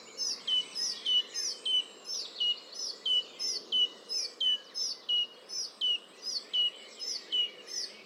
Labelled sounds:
Great Tit (Parus major)
- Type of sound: song
- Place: Great Britain (near Brentwood), Essex, England, United Kingdom
- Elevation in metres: 50
- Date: 2022-05-07 06:30
- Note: The bird was in tall bushes bordering a field in a country park. After promoting from other users and considering the intervals, determined this to be a great tit